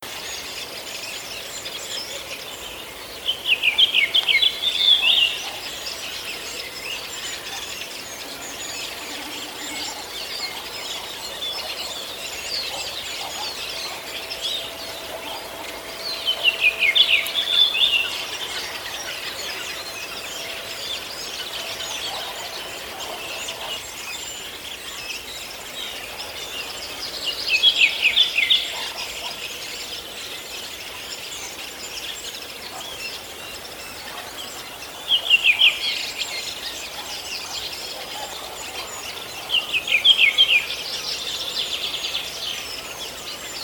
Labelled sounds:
Redwing (Turdus iliacus)
- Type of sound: song
- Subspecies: iliacus
- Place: Biebrza Marshes, Poland
- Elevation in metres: 80
- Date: 2009-04-09